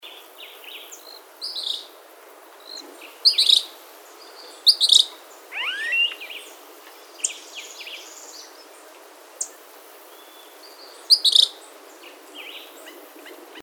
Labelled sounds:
Grey Kingbird (Tyrannus dominicensis)
- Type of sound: call
- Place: Laguna Cartagena, Puerto Rico
- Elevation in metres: 10
- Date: 2009-03-31 09:30
- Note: Natural calls from bird in deciduous woodland near marsh, about 8m up. Second individual audible in background